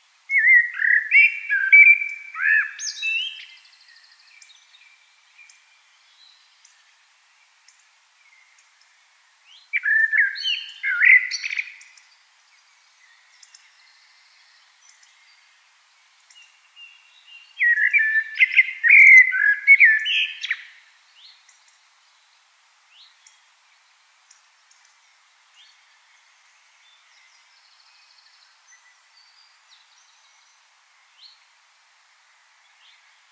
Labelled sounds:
Common Blackbird (Turdus merula)
- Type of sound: song